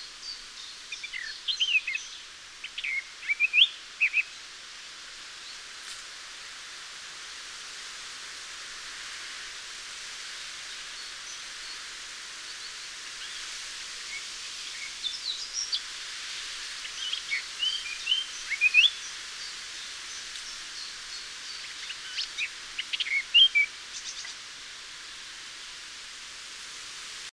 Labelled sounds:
Eurasian Blackcap (Sylvia atricapilla)